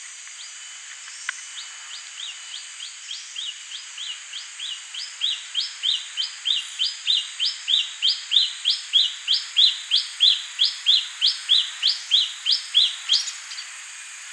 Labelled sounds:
Little Spiderhunter (Arachnothera longirostra)